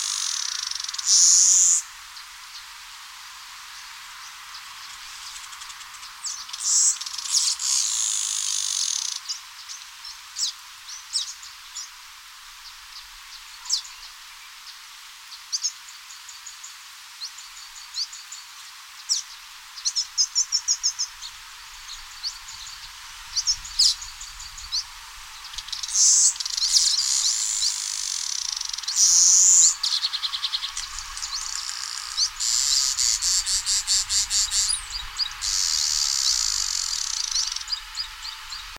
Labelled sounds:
Southern Masked Weaver (Ploceus velatus)
- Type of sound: song